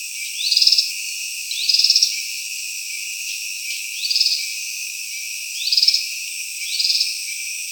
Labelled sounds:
Guianan Gnatcatcher (Polioptila guianensis)
- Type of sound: alarm call
- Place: Piste Christine, French Guiana
- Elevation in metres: 90
- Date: 2023-09-17 10:00
- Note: Continuous calls from a single "female type" individual mobbing an Amazonian Pygmy-Owl Glaucidium hardyi within a canopy mixed species flock dominated by small Thraupidae (also mobbing the owl). Recorded taken during a short moment where the bird - which seemed particularly upset - was almost alone as other birds left the tree